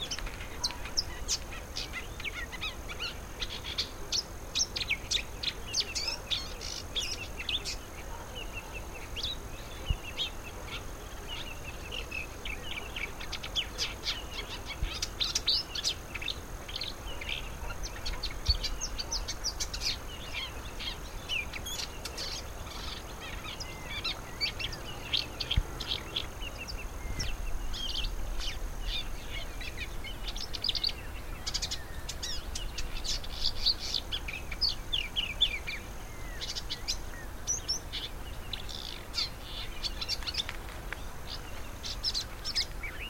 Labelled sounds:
Marsh Warbler (Acrocephalus palustris)
- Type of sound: song